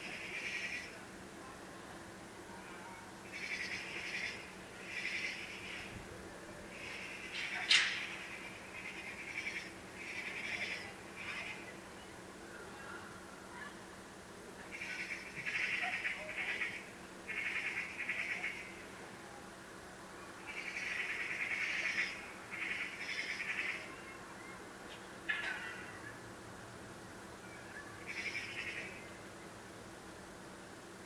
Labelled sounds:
Eurasian Magpie (Pica pica)